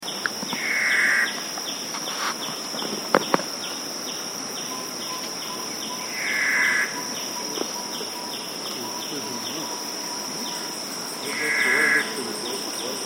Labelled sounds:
Willard's Sooty Boubou (Laniarius willardi)
- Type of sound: call
- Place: Bwindi-Impenetrable National Park, Buhoma, Uganda
- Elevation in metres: 1500
- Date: 2014-01-21